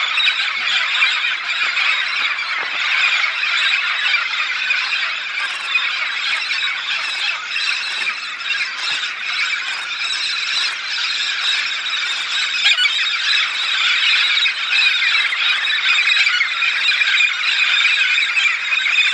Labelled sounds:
Red-spectacled Amazon (Amazona pretrei)
- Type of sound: flight call